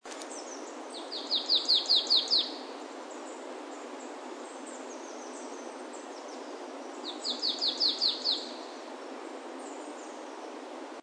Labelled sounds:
Marsh Tit (Poecile palustris)
- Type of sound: song
- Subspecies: palustris
- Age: adult
- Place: South Wood, Derbyshire, England, United Kingdom
- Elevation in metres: 100
- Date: 2021-02-04 11:00